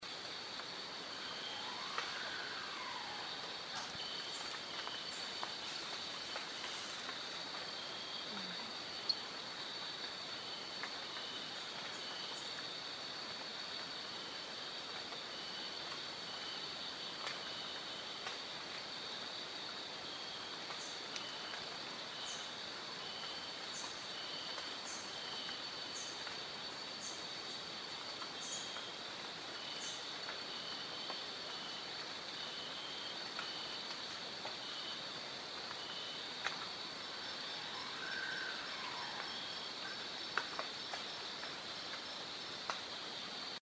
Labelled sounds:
Wattled Guan (Aburria aburri)
- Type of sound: song
- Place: Bosque Protector Colonso, Tena, Napo, Ecuador
- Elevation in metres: 1350
- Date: 2011-12-10 08:00
- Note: More Information